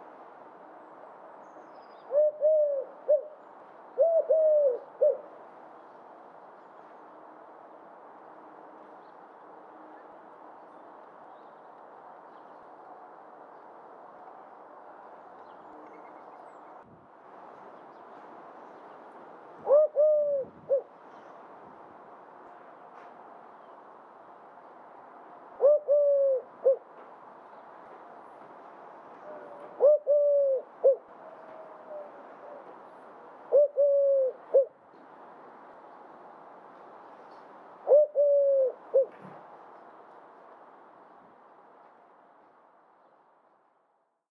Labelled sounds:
Eurasian Collared Dove (Streptopelia decaocto)